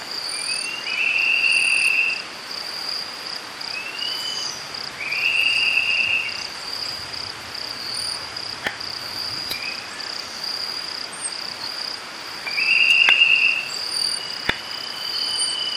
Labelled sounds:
Grey-hooded Attila (Attila rufus)
- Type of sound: call
- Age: adult
- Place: São Francisco do Sul, Estrada Eduardo Ledoux, Santa Catarina, Brazil
- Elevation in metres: 20
- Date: 2022-05-15 8:24